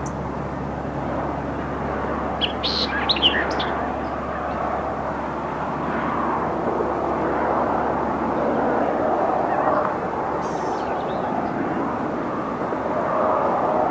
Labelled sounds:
White-eyed Vireo (Vireo griseus)
- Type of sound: song